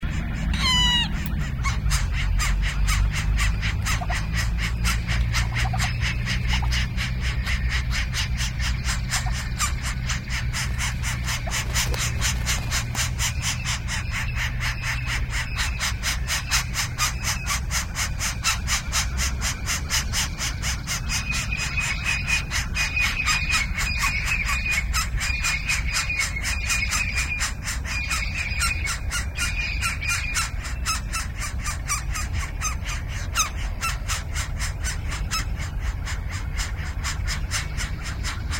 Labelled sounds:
Golden-tailed Woodpecker (Campethera abingoni)
- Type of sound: begging call
- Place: Hoedspruit, South Africa
- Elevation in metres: 523
- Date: 2009-10-21 08:30
- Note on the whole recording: Single call by adult woodpecker at beginning